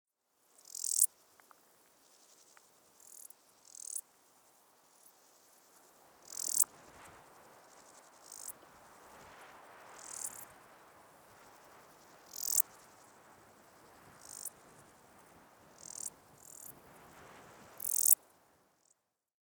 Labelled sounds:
Stal's Saddle Bush-cricket (Lluciapomaresius stalii)
- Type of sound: calling song
- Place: Monton de Trigo, Segovia, Castilla y León, Spain
- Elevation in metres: 2000
- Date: 2016-08-15 16:40